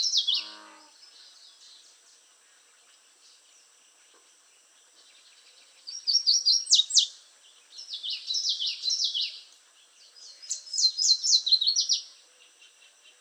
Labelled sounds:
Common Yellowthroat (Geothlypis trichas)
- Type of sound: song